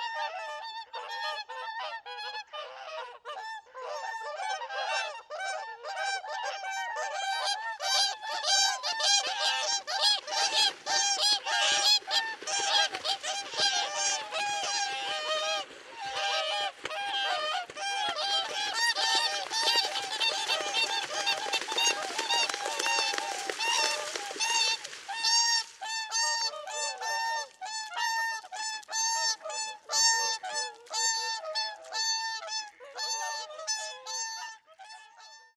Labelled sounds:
Whooper Swan (Cygnus cygnus)
- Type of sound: call